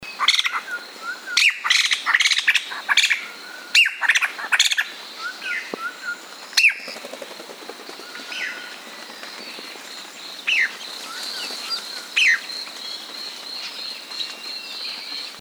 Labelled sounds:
Masked Laughingthrush (Pterorhinus perspicillatus)
- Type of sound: call
- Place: near Dongzhai Nature Reserve, Henan Province, China
- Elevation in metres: 120
- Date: 2014-06-15 05:35